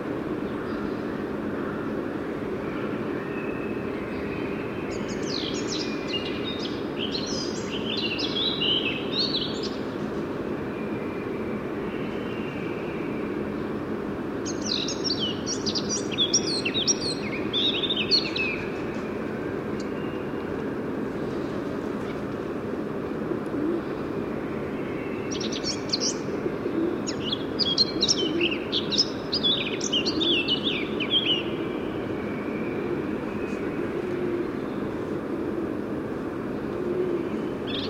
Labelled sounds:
Eurasian Blackcap (Sylvia atricapilla)
- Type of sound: song